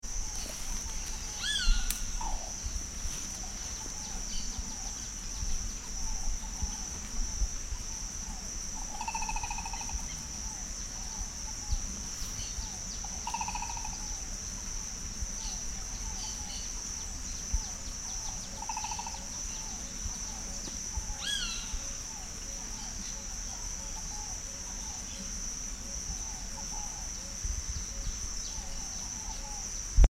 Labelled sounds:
Green Ibis (Mesembrinibis cayennensis)
- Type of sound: call
- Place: Iporá, State of Goiás, Brazil
- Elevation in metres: 600
- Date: 2014-03-03 09:02
- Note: This song was recorded in altered riparian forest. I thank Dhego Ramon dos Santos by help during fieldwork. This record is part of Mateus França de Souza's studies, UEG-RENAC